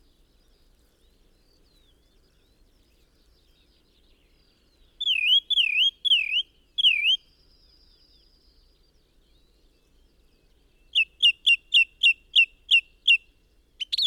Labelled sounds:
Song Thrush (Turdus philomelos)
- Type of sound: song